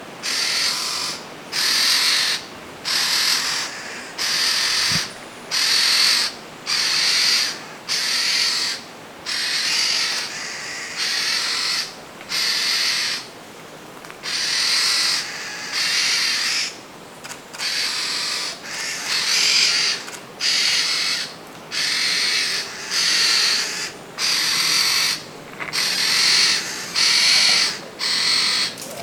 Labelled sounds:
Grey Trembler (Cinclocerthia gutturalis)
- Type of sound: call
- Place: Soufriere, St Lucia
- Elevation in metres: 220
- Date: 2018-12-25 12:30
- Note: Encountered first one trembler giving this noisy call incessantly for a few minutes before a 2nd then arrived to join in. Filtered below 100 Hz. Camera shutter clicks a few times in the background